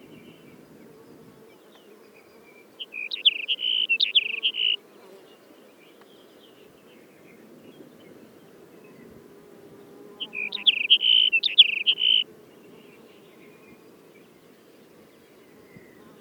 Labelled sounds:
Sagebrush Sparrow (Artemisiospiza nevadensis)
- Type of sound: song